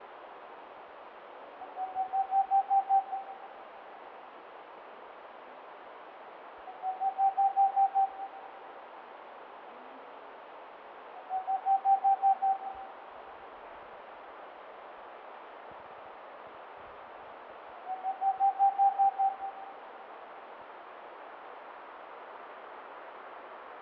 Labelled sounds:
Boreal Owl (Aegolius funereus)
- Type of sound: song
- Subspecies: funereus
- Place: Kuusamo, Koillismaa, Northern Ostrobothnia, Finland
- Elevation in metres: 260
- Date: 2019-03-23 21:30